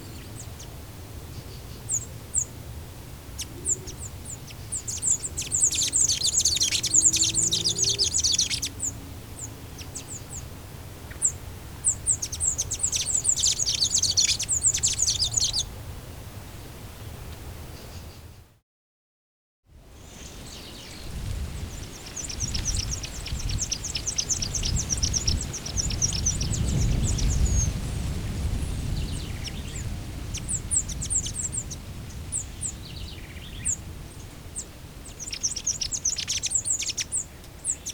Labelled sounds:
Burnished-buff Tanager (Stilpnia cayana)